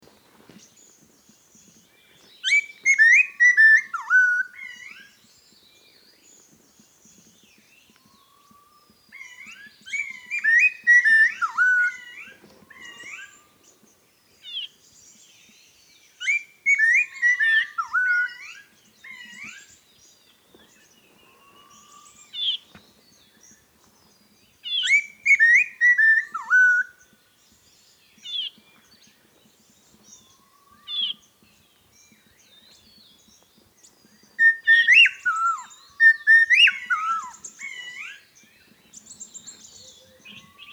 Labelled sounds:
Spotted Laughingthrush (Ianthocincla ocellata)
- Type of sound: song
- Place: Eaglenest Pass, Eaglenest WLS, Arunachal Pradesh, India
- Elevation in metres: 2800
- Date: 2019-04-23 06:00